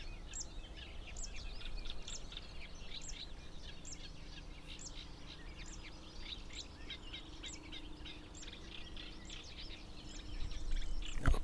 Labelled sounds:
Zitting Cisticola (Cisticola juncidis)
- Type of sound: song
- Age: adult
- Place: Parcours pédagogique "A la découverte des zones humides" (near Andryes), Yonne, Bourgogne-Franche-Comté, France
- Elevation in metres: 160
- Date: 2021-06-16 07:49